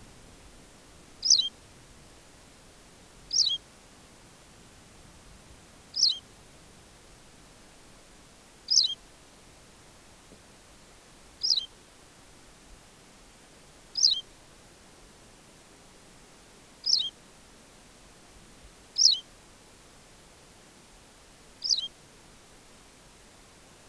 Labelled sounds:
Berthelot's Pipit (Anthus berthelotii)
- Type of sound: song